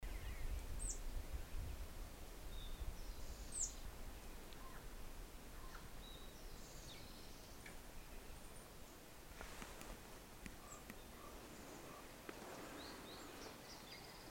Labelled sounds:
Yemen Thrush (Turdus menachensis)
- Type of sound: alarm call, call
- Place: Tanomah, Aseer Province, Saudi Arabia
- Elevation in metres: 2300
- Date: 2014-01-24 07:30